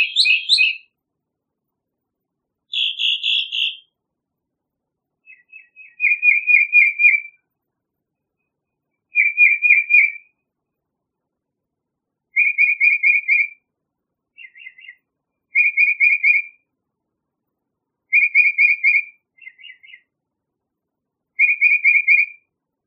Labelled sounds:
Northern Mockingbird (Mimus polyglottos)
- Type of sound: call